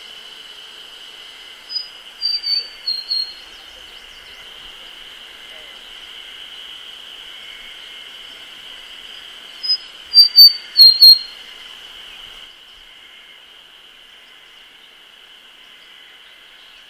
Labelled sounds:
Large-billed Leaf Warbler (Phylloscopus magnirostris)
- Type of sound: song